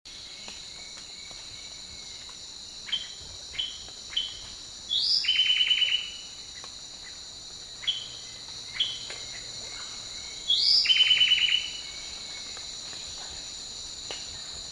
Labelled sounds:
White-breasted Wood Wren (Henicorhina leucosticta)
- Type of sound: song
- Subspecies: leucosticta
- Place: PNN Chiribiquete, cunaré- Amú, Colombia
- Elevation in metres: 350
- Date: 2001-01-02